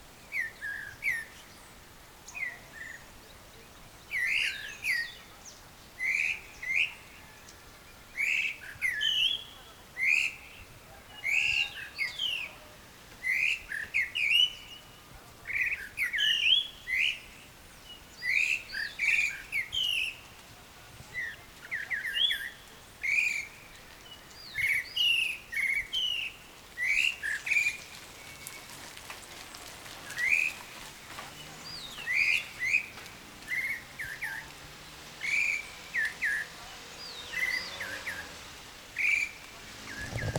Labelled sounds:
Tropical Mockingbird (Mimus gilvus)
- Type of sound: song